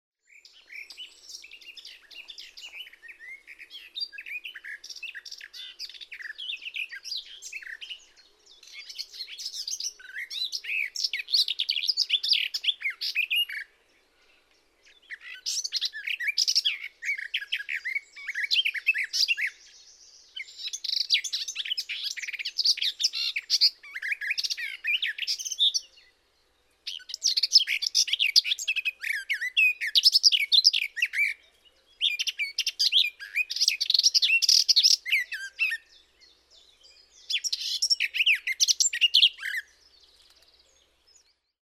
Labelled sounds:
Garden Warbler (Sylvia borin)
- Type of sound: song
- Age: adult
- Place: Baarle-Nassau, Baarle-Nassau, North Brabant, Netherlands
- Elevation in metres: 20
- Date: 2020-05-10 08:30